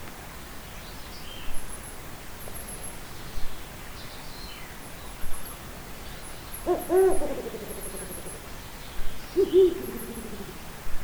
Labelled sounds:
Lesser Horned Owl (Bubo magellanicus)
- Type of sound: song